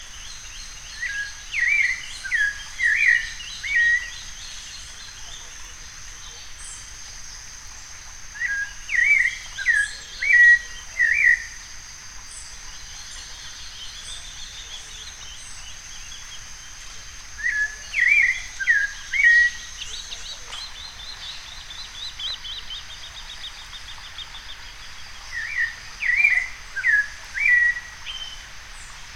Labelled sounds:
Spectacled Thrush (Turdus nudigenis)
- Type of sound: song
- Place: Casa Maria, Carabobo, Venezuela
- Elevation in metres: 700
- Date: 2003-07-22 17:00
- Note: ID certainty 100%. (Archiv. tape 171 side A track 35 seq. A)